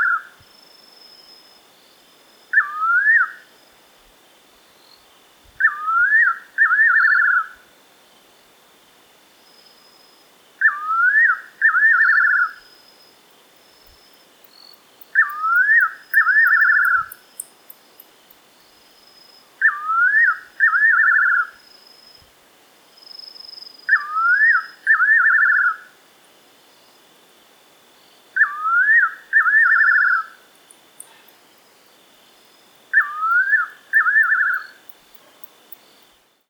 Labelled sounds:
Fiery-necked Nightjar (Caprimulgus pectoralis)
- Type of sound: call